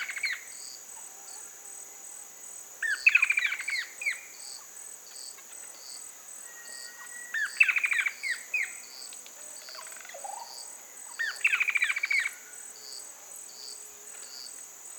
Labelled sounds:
Blackish Antbird (Cercomacroides nigrescens)